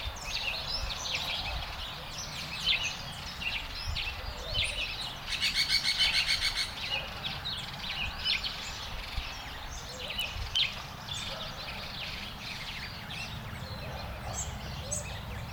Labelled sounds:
Cardinal Woodpecker (Dendropicos fuscescens)
- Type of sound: call